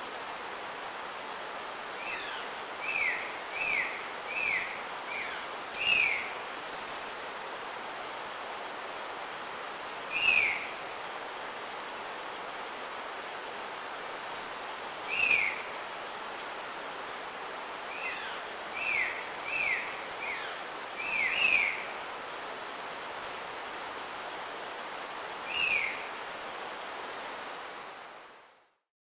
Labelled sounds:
Ocellated Tapaculo (Acropternis orthonyx)
- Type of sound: song